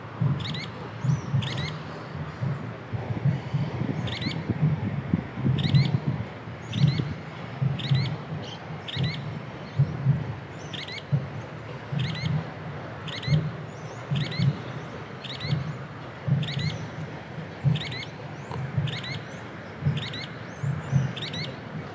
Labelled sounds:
Yellow-fronted Woodpecker (Melanerpes flavifrons)
- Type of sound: song
- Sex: male
- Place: Parque do Flamengo, Rio de Janeiro, RJ, Brazil
- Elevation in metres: 0
- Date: 2021-08-14 16:50